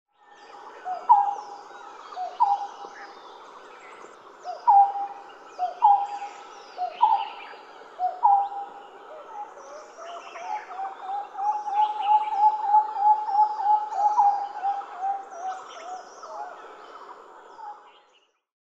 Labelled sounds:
Lineated Barbet (Psilopogon lineatus)
- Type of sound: Song
- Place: Mohan area, Corbett NP buffer zone, Uttarakhand, India
- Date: 2019-04-09 09:00
- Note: Song and long call